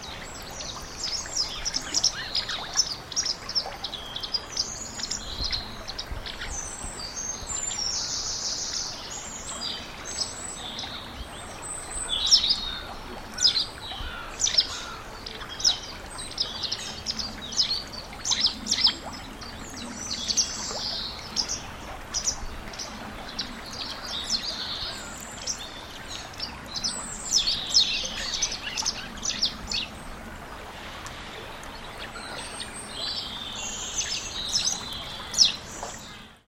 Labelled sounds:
White Wagtail (Motacilla alba)